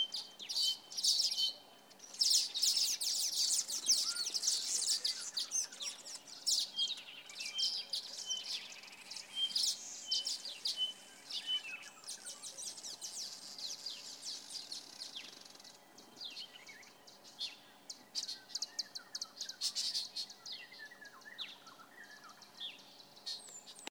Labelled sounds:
Southern Masked Weaver (Ploceus velatus)
- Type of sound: song